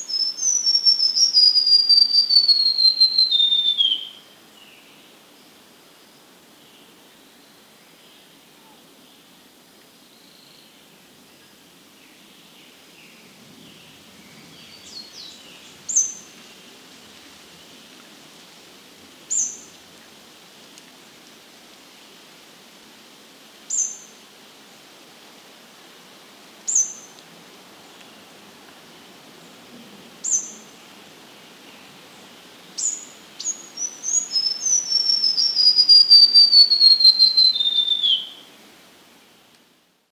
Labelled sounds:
White-rimmed Warbler (Myiothlypis leucoblephara)